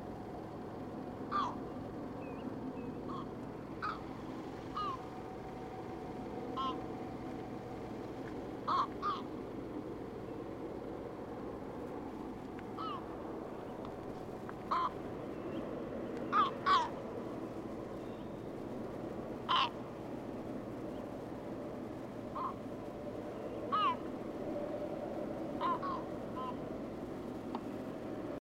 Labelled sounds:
Eurasian Bittern (Botaurus stellaris)
- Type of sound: flight call